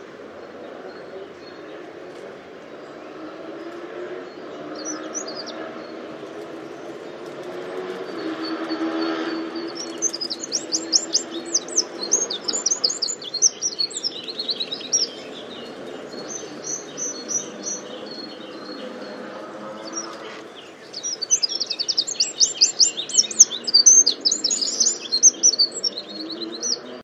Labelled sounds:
Eurasian Wren (Troglodytes troglodytes)
- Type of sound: song